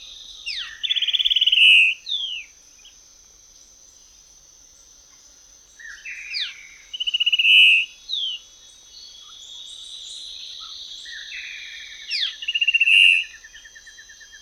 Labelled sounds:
Spot-winged Antshrike (Pygiptila stellaris)
- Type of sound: song
- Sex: male
- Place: Palestina, Baures, Itenez, Beni Department, Bolivia
- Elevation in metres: 170
- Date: 2020-11-03 05:44